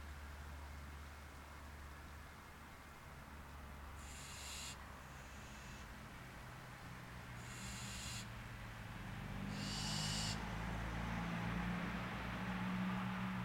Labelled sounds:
Western Barn Owl (Tyto alba)
- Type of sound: begging call